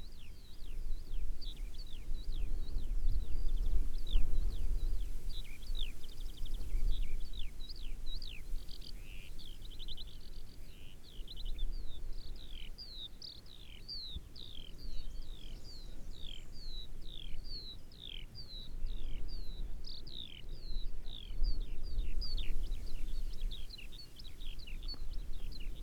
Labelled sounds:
Eurasian Skylark (Alauda arvensis)
- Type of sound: song